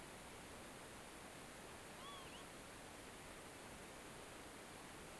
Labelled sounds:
Northern Lapwing (Vanellus vanellus)
- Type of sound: call
- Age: adult
- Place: Dubrava, Brescki rajon, Brest Region, Belarus
- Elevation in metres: 160
- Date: 2021-08-26 02:18
- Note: Non a passerine bird. A gull maybe?